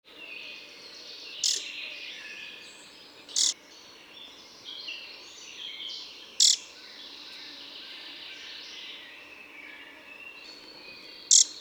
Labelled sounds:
Red-breasted Flycatcher (Ficedula parva)
- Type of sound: call
- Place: Amperna, Brevik, Västergötland, Sweden
- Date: 2012-05-26 19:22